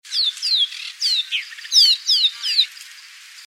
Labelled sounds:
Littoral Rock Thrush (Monticola imerina)
- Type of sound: Partial song
- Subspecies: imerina
- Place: Anakao area, Madagascar
- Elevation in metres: 20
- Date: 2010-11-09 10:59